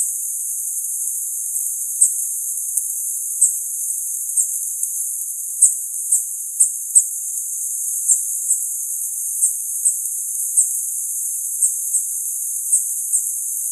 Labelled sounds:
Purple Honeycreeper (Cyanerpes caeruleus)
- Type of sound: call